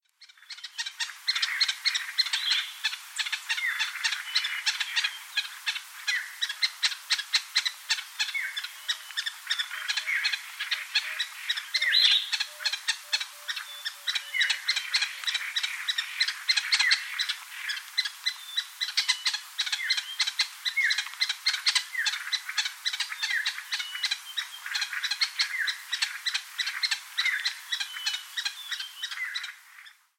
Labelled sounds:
Greater Honeyguide (Indicator indicator)
- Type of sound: call
- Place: Port Alfred, Eastern Cape, South Africa
- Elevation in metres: 0
- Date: 2016-06-23 09:11